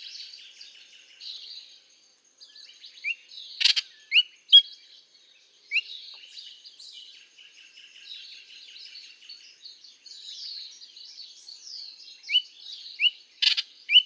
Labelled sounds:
Streak-backed Oriole (Icterus pustulatus)
- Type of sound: dawn song